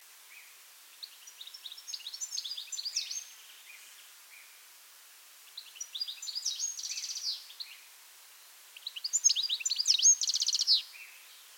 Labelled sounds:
European Goldfinch (Carduelis carduelis)
- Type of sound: song
- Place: Chartreuse mountains, France
- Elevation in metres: 1700
- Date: 2009-06-29 09:00